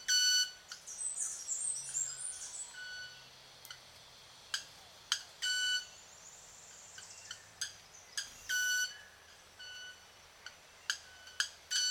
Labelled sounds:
Club-winged Manakin (Machaeropterus deliciosus)
- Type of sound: song